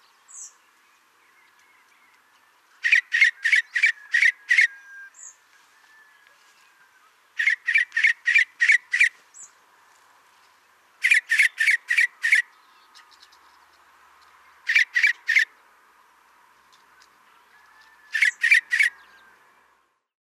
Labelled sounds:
Northern Fiscal (Lanius humeralis)
- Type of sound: song